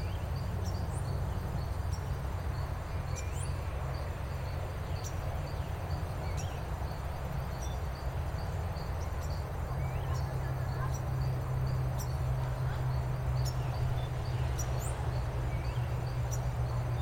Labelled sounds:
Silver-beaked Tanager (Ramphocelus carbo)
- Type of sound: call